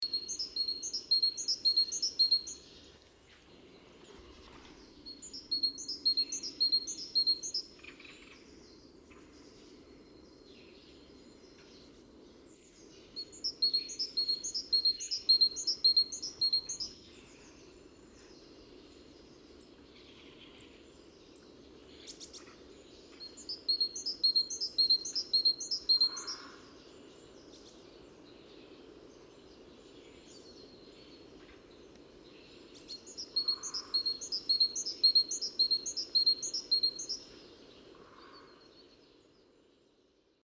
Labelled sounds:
Great Tit (Parus major)
- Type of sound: song
- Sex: male
- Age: adult
- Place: Helgøya, Ringsaker, Hedmark, Norway
- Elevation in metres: 280
- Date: 2021-03-03 12:23